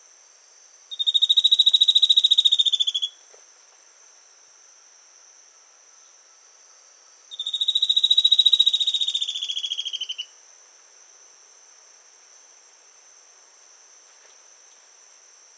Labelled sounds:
Spot-winged Antbird (Myrmelastes leucostigma)
- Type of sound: song
- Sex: male
- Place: Reserva Natural La Isla Escondida, Orito, Putumayo, Colombia
- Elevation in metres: 850
- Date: 2018-12-27 17:30